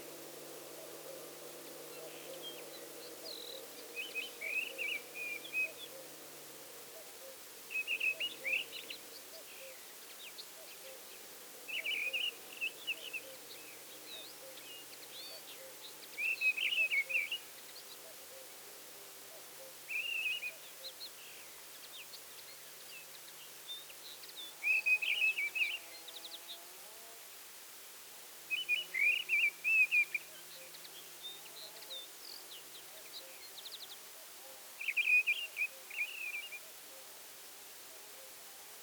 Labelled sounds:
Mistle Thrush (Turdus viscivorus)